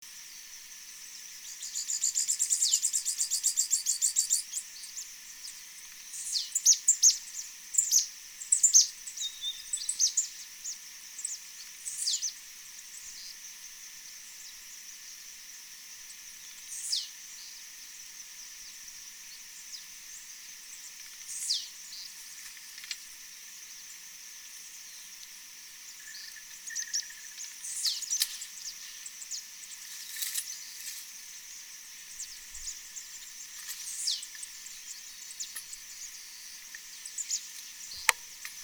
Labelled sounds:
Grassland Yellow Finch (Sicalis luteola)
- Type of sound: call, song
- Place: Montanha, Espírito Santo, Brazil
- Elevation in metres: 190
- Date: 2018-03-09 16:00